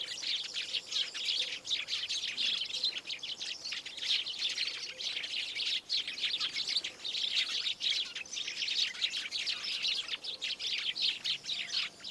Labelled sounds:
Eurasian Tree Sparrow (Passer montanus)
- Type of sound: call